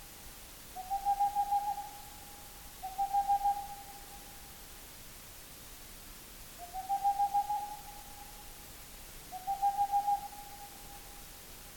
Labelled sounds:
Boreal Owl (Aegolius funereus)
- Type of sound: song